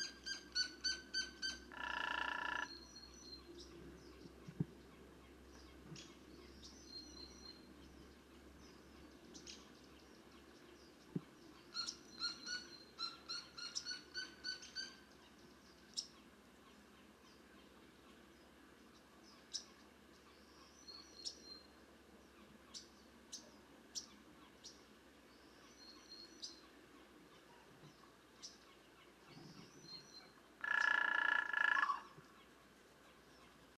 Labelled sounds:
Ladder-backed Woodpecker (Dryobates scalaris)